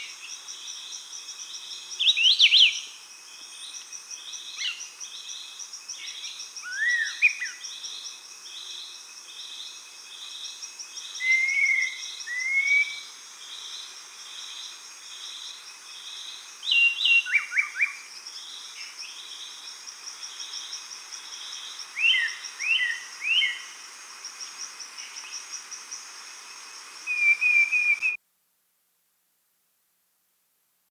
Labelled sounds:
Lawrence's Thrush (Turdus lawrencii)
- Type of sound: song